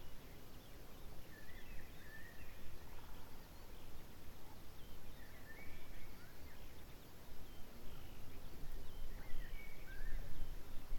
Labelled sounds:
Eurasian Skylark (Alauda arvensis)
- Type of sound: song